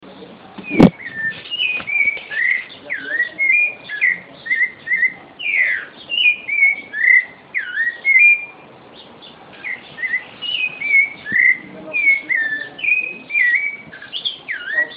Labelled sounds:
Rufous-bellied Thrush (Turdus rufiventris)
- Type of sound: song
- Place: Campo Grande, MS, Brazil
- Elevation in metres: 592
- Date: 2012-10-20 17:00